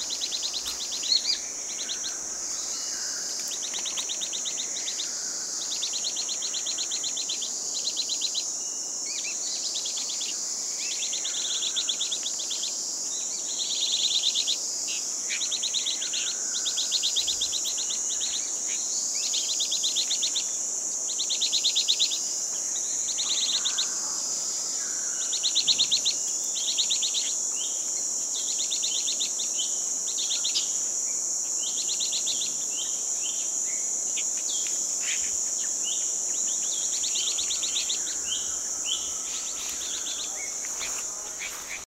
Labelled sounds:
Nepal Fulvetta (Alcippe nipalensis)
- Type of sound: call